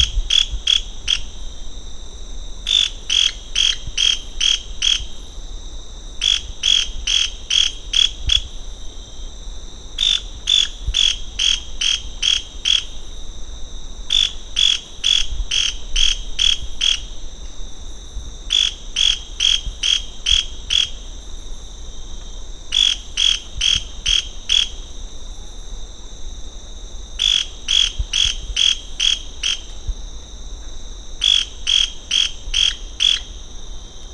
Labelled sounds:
Scale-crested Pygmy Tyrant (Lophotriccus pileatus)
- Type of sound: call